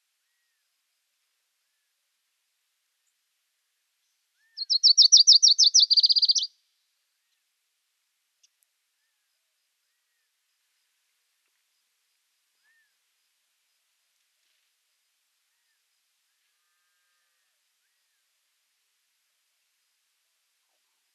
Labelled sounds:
Lucy's Warbler (Leiothlypis luciae)
- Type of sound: song